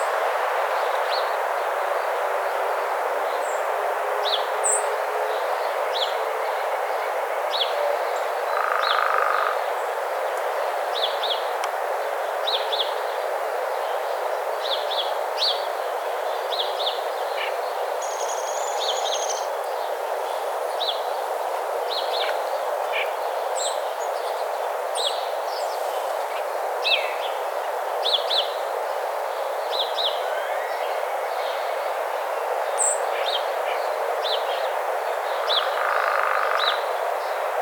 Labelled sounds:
Hairy Woodpecker (Leuconotopicus villosus)
- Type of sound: drumming